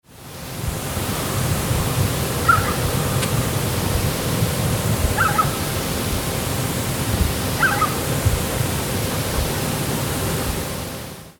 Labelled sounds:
Greater White-fronted Goose (Anser albifrons)
- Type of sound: call
- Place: Sövdesjön, Sweden
- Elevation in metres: 35
- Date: 1983-01-31
- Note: Tape ref. 1B 44-45